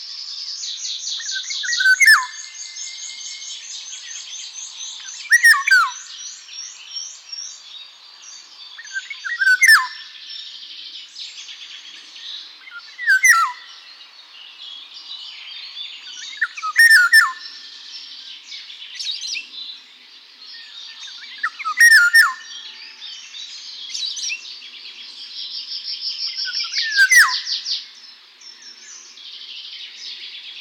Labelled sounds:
Eurasian Golden Oriole (Oriolus oriolus)
- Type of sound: song